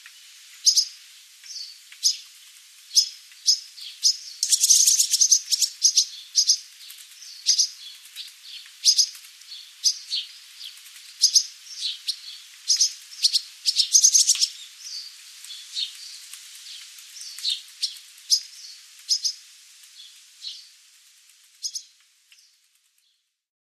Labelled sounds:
Barn Swallow (Hirundo rustica)